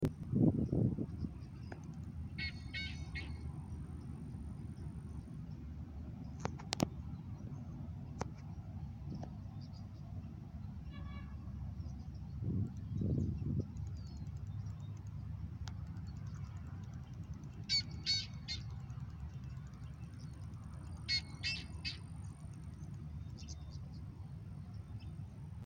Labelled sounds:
Whistling Heron (Syrigma sibilatrix)
- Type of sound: call, song
- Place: Codazzi Park (near Turmero), Santiago Mariño, Aragua, Venezuela
- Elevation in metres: 460
- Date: 2020-10-22 10:30